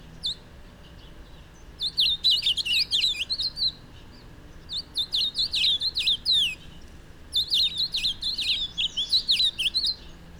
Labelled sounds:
House Finch (Haemorhous mexicanus)
- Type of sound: begging call, call, song
- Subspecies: centralis
- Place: Lomas de Bezares Miguel Hidalgo Mexico city, Mexico
- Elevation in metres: 2500
- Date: 2017-08-20 08:00